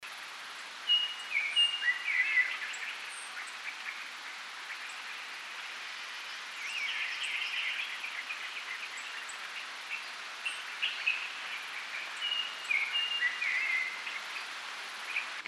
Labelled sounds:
Philippine Bulbul (Hypsipetes philippinus)
- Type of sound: song
- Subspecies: saturatior
- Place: Maragusan (San Mariano) (near Maragusan), Compostela Valley, Davao Region, Philippines
- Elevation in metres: 800
- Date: 2020-02-12 17:49